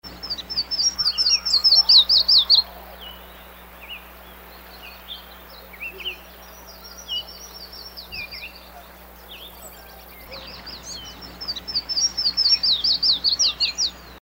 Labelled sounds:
Yellow-throated Warbler (Setophaga dominica)
- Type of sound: song
- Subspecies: albilora
- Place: Garner State Park, Uvalde Co., Texas, United States
- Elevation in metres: 420
- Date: 2013-06-28 16:30
- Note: In a stand of pines next to the river